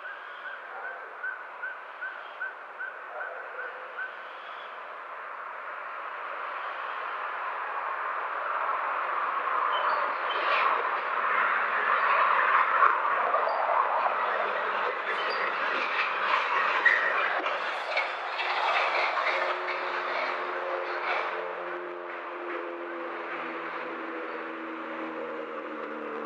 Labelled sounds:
Ferruginous Pygmy Owl (Glaucidium brasilianum)
- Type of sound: song